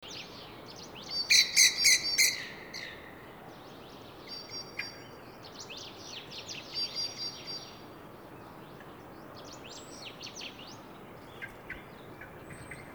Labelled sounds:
Common Blackbird (Turdus merula)
- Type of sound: alarm call
- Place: Tata, Guelmim-Es Semara, Morocco
- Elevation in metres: 460
- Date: 2000-03-03 06:00